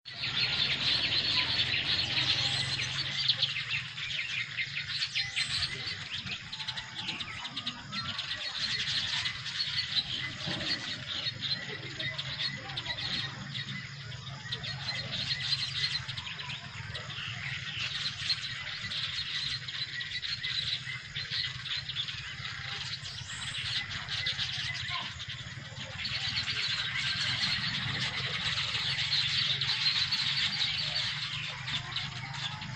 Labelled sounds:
Village Weaver (Ploceus cucullatus)
- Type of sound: song
- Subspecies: nigriceps
- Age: adult
- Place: Mandegee farm, oloitoktok, Kenya
- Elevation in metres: 1500
- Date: 2020-11-04 17:51
- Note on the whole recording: several birds display at the nest